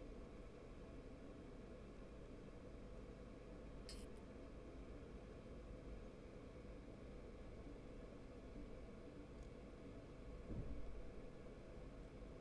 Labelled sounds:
More-modest Plump Bush-cricket (Isophya modestior)
- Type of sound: calling song